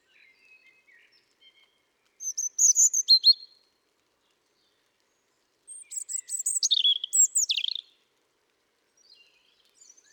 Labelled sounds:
European Robin (Erithacus rubecula)
- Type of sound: song